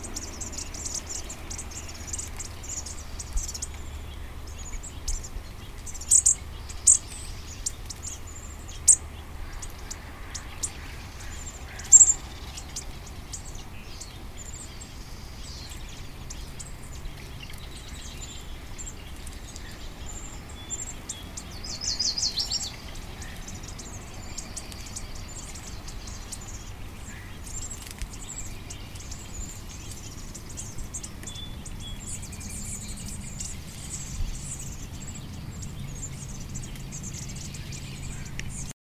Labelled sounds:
American Bushtit (Psaltriparus minimus)
- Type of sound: call